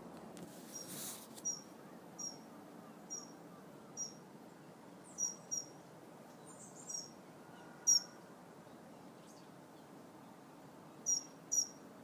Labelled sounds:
Dunnock (Prunella modularis)
- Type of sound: call